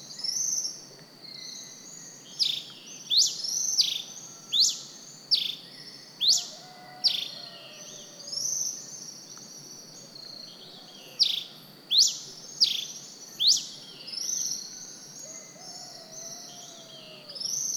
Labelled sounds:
Grey Pileated Finch (Coryphospingus pileatus)
- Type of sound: song